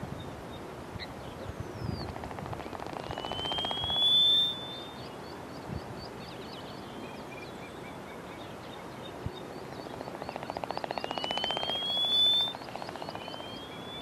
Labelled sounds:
Eastern Clapper Lark (Mirafra fasciolata)
- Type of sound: flight call
- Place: Grahamstown, Western District, Eastern Cape, South Africa
- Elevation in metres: 340
- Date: 2019-04-28 10:30